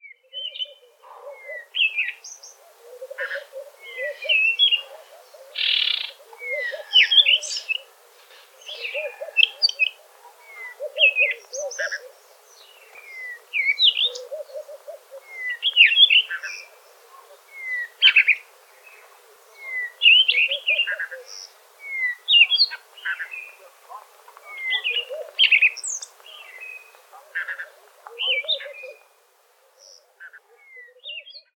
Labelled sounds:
Cape Robin-Chat (Cossypha caffra)
- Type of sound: song, voices
- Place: City of Matlosana (near Klerksdorp), Southern DC, North West, South Africa
- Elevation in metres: 1300
- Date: 2021-04-18 15:30